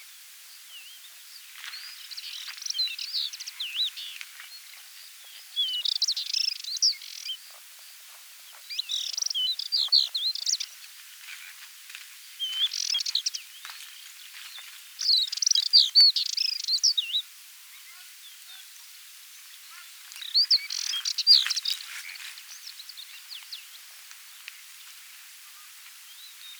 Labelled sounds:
Spectacled Warbler (Curruca conspicillata)
- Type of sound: song